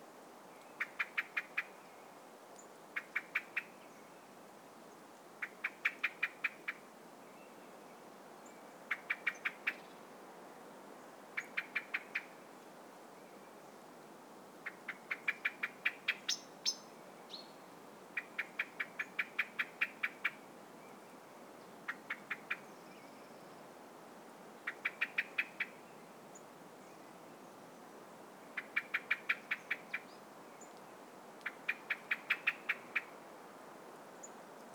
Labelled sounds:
Common Blackbird (Turdus merula)